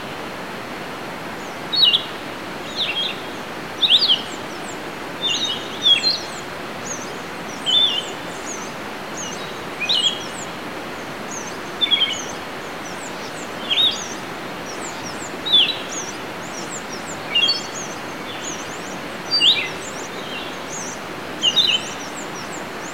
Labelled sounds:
Andean Solitaire (Myadestes ralloides)
- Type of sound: song